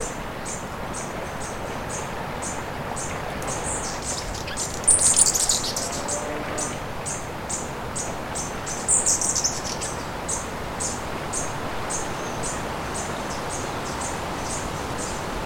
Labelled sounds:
Sparkling Violetear (Colibri coruscans)
- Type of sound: call, song
- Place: Hostal Xieti, Vereda Guáquira, Lago de Tota (5.553, -72.950) - Tota, Boyacá, Colombia
- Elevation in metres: 3020
- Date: 2020-06-22 09:30